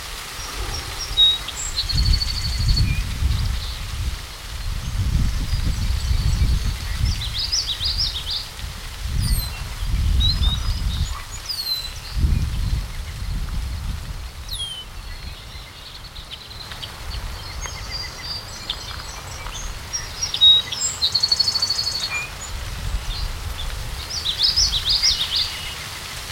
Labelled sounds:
Song Sparrow (Melospiza melodia)
- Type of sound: song
- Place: Hawk Rise Sanctuary (near Linden), Union County, New Jersey, United States
- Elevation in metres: 0
- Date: 2019-06-10 06:30